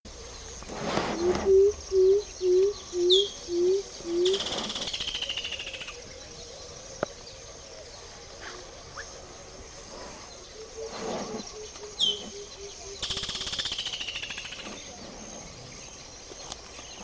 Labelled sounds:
Black-throated Coucal (Centropus leucogaster)
- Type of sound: call
- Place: Abrafo Forest, Ghana
- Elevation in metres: 170
- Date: 2018-03-23 08:00
- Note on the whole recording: Hooting in the forest understorey but very difficult to see